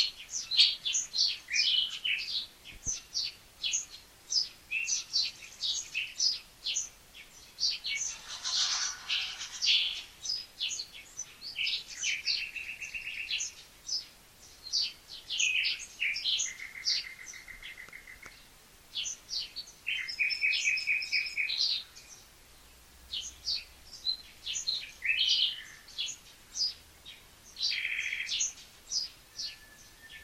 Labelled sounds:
Barn Swallow (Hirundo rustica)